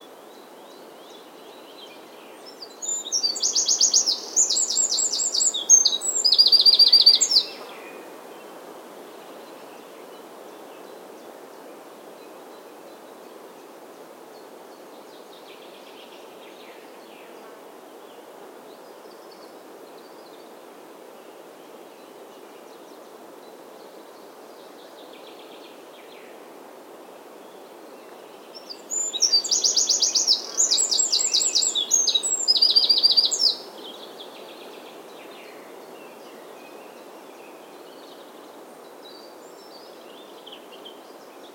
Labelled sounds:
Eurasian Wren (Troglodytes troglodytes)
- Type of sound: song
- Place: Siebentischwald, Augsburg, Bavarian Swabia, Bavaria, Germany
- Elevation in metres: 500
- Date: 2014-06-06 13:00